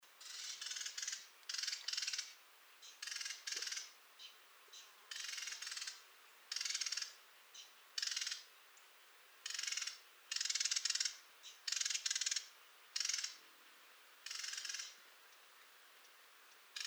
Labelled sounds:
Sinaloa Wren (Thryophilus sinaloa)
- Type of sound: call
- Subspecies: cinereus
- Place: Rancho Santa Barbara, Sonora, Mexico
- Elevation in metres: 1100
- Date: 2016-03-22 09:20